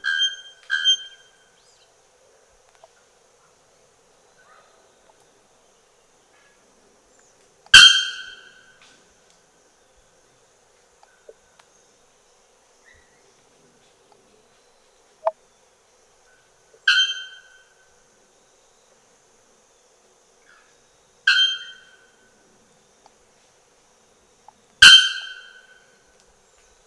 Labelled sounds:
Bare-throated Bellbird (Procnias nudicollis)
- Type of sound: song